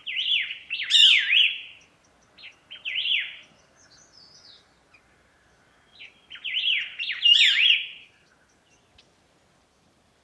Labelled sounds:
Variegated Laughingthrush (Trochalopteron variegatum)
- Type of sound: call